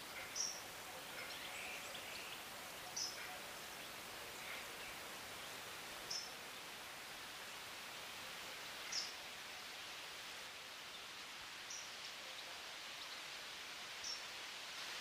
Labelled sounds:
Grey Wagtail (Motacilla cinerea)
- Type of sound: call